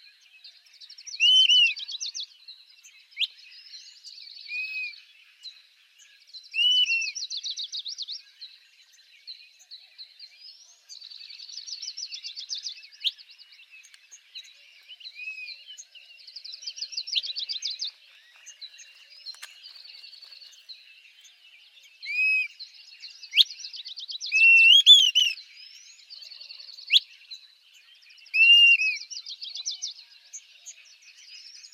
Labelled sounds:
Dusky-capped Flycatcher (Myiarchus tuberculifer)
- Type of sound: dawn song